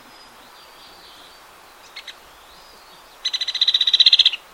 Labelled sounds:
Crimson-breasted Woodpecker (Dryobates cathpharius)
- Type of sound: call
- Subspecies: pernyii
- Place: Longcanggou, Yingjing, Sichuan, China
- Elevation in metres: 1800
- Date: 2015-06-10 09:30